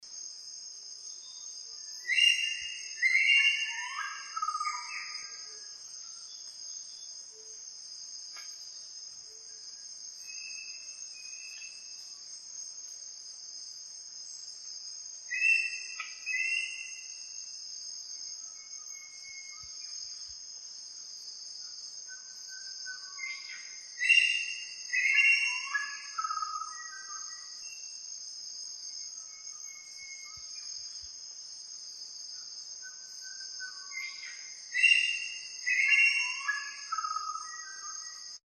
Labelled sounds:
Dusky Megapode (Megapodius freycinet)
- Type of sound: call
- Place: Kali Batu Putih, Halmahera, Indonesia
- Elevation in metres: 100
- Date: 2007-08-26 07:07